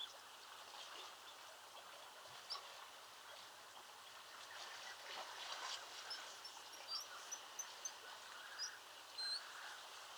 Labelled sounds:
Black Guillemot (Cepphus grylle)